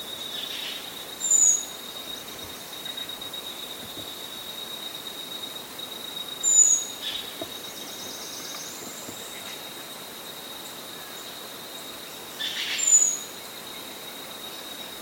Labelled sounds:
Chestnut-backed Tanager (Stilpnia preciosa)
- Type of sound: call
- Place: Campo Mourão, estado do Paraná., Brazil
- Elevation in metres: 500
- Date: 2019-06-07 09:00